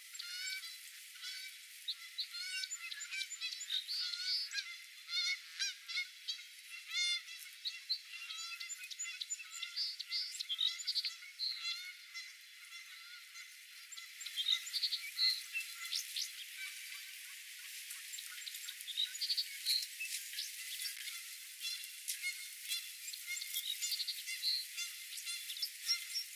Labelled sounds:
Song Sparrow (Melospiza melodia)
- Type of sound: song